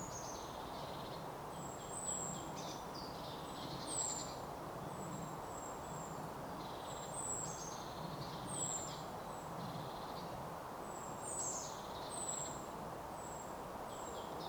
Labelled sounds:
Common Blackbird (Turdus merula)
- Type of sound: alarm to A. nisus